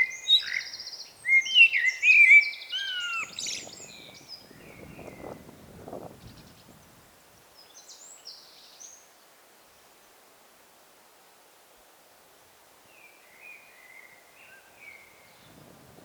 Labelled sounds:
Common Blackbird (Turdus merula)
- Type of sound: song